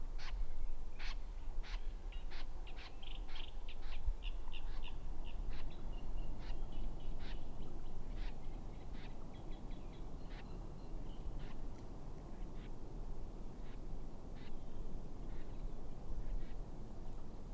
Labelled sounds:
Common Snipe (Gallinago gallinago)
- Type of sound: flight call
- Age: adult
- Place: Arrondissement de Quimper (near Tréogat), Finistère, Bretagne, France
- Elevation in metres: 0
- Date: 2023-04-02 20:26